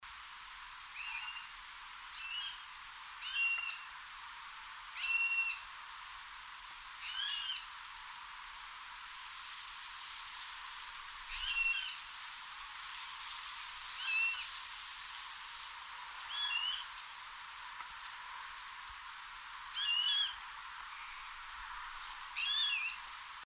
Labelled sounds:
Water Rail (Rallus aquaticus)
- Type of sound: call
- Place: Ornithological Park of Pont de Gau, France
- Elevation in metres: 0
- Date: 2017-11-29 10:00